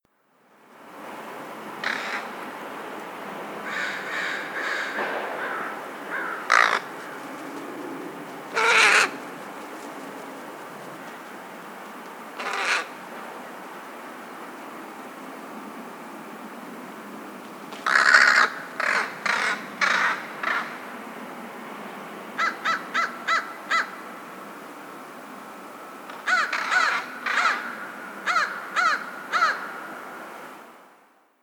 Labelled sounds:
American Crow (Corvus brachyrhynchos)
- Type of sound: call
- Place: Trout Lake, Klickitat, Washington, United States
- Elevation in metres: 600
- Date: 2007-10-21 14:00
- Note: One member of a flock, giving harsh scrapes and groans as it dive-bombs a sitting Cooper's Hawk